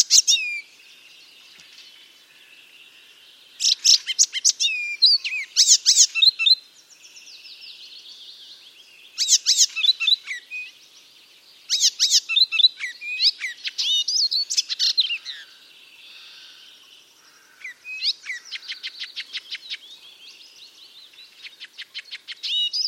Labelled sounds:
Icterine Warbler (Hippolais icterina)
- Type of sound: song